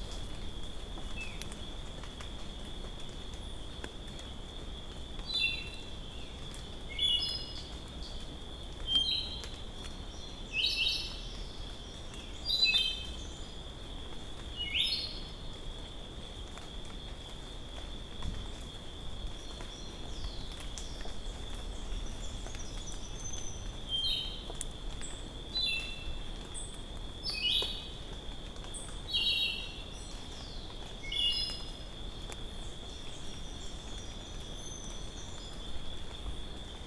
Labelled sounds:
Andean Solitaire (Myadestes ralloides)
- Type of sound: song